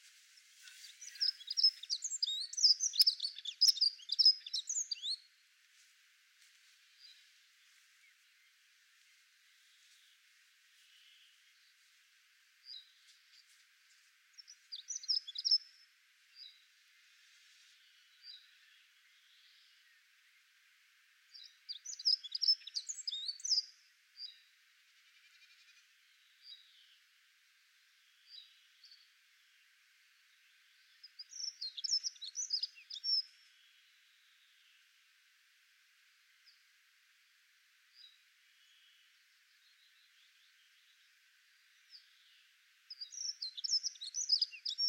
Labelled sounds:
Dunnock (Prunella modularis)
- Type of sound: song
- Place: Straumsbukta SNI, Norway
- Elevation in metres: 10
- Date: 2018-05-14 20:00